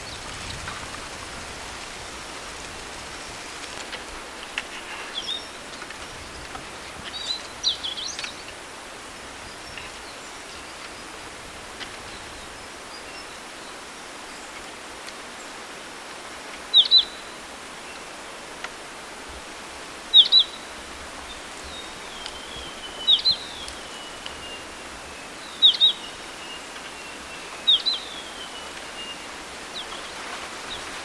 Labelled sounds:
Sulawesi Myzomela (Myzomela chloroptera)